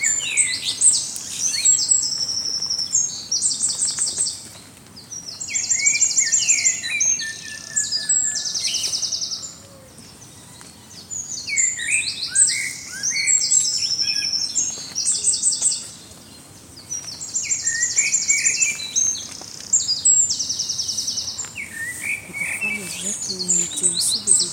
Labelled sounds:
Common Blackbird (Turdus merula)
- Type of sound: imitation, song
- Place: Vogelzang nature reserve, Anderlecht (Brussels), Belgium
- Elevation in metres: 20
- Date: 2023-05-01 07:00